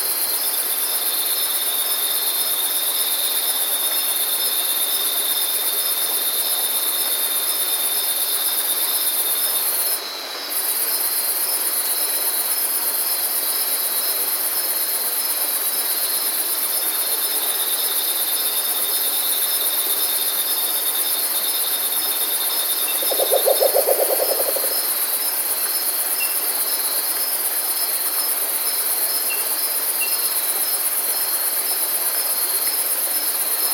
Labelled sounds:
Band-bellied Owl (Pulsatrix melanota)
- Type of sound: song